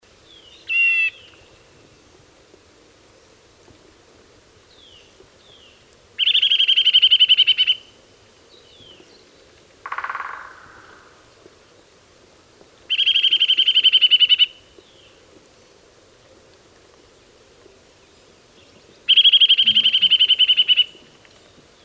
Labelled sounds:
Eurasian Nuthatch (Sitta europaea)
- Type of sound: call, song
- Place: Navàs, El Bages, Catalunya, Spain
- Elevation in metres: 550
- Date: 2023-04-16 10:30